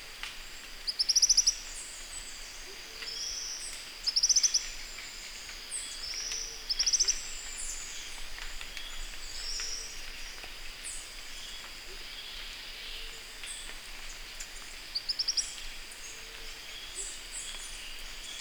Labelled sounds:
Tropical Kingbird (Tyrannus melancholicus)
- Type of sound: song
- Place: Vía a las Cascadas, Mindo, Pichincha, Ecuador
- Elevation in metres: 1300
- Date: 2023-11-12 06:24